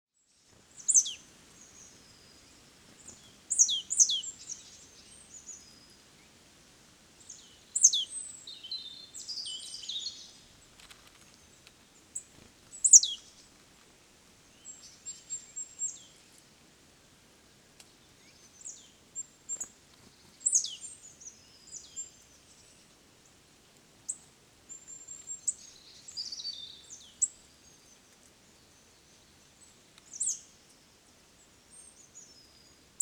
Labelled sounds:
Marsh Tit (Poecile palustris)
- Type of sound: call
- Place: Castelnau-de-Montmiral, Tarn, Occitanie, France
- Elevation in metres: 380
- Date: 2023-03-18 13:35